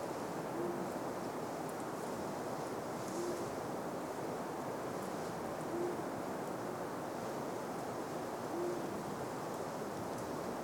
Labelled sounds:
Long-eared Owl (Asio otus)
- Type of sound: song